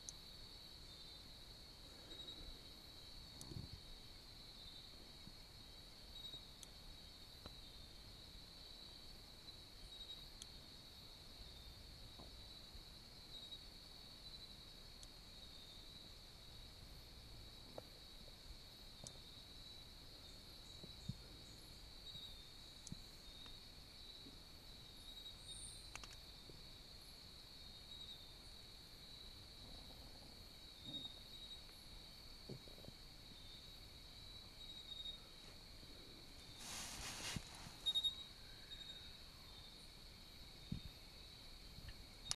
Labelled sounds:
Wattled Guan (Aburria aburri)
- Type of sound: song